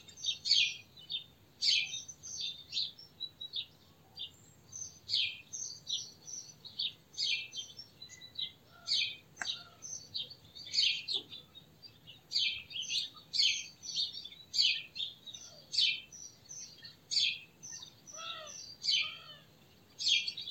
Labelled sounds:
House Sparrow (Passer domesticus)
- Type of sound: call